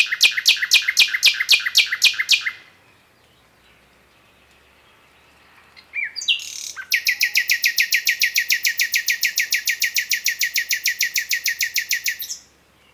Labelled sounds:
Common Nightingale (Luscinia megarhynchos)
- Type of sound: song